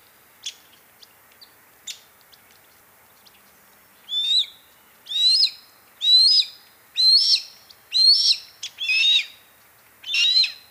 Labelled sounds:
Harris's Hawk (Parabuteo unicinctus)
- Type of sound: call